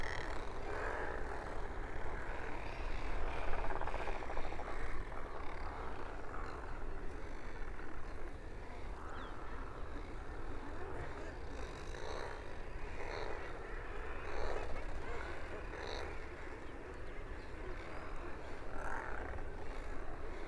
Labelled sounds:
Razorbill (Alca torda)
- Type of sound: call
- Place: Bempton, East Riding of Yorkshire, England, United Kingdom
- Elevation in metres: 70
- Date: 2016-04-10 06:23